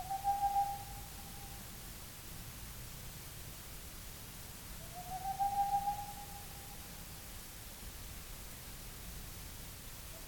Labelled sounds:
Boreal Owl (Aegolius funereus)
- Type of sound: song